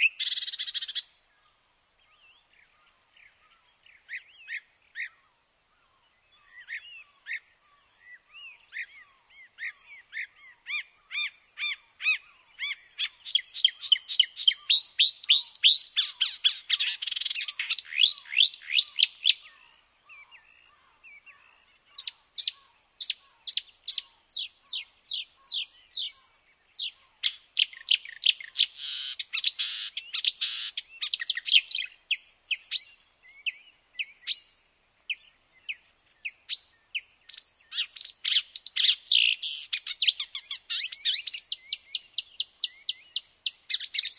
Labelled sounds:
Marsh Warbler (Acrocephalus palustris)